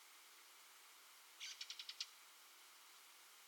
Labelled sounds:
Ring Ouzel (Turdus torquatus)
- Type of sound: nocturnal flight call
- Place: Coulaines, Sarthe, Pays de la Loire, France
- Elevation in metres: 50
- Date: 2020-10-15 04:30